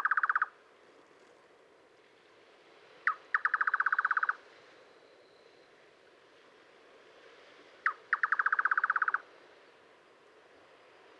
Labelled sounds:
Madagascar Nightjar (Caprimulgus madagascariensis)
- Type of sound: song